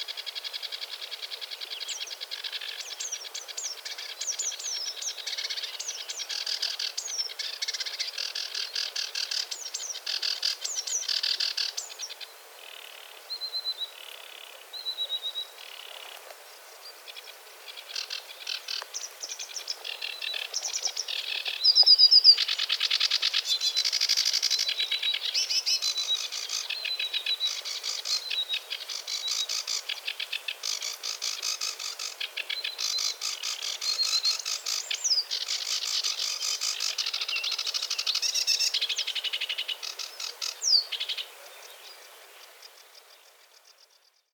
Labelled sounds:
Sedge Warbler (Acrocephalus schoenobaenus)
- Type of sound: song